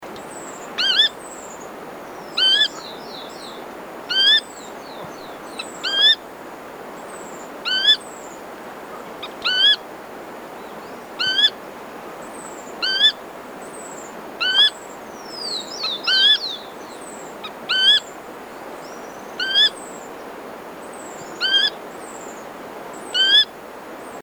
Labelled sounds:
Rufous Spinetail (Synallaxis unirufa)
- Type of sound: song
- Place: Satipo road, Junin, Peru
- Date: 2004-06-13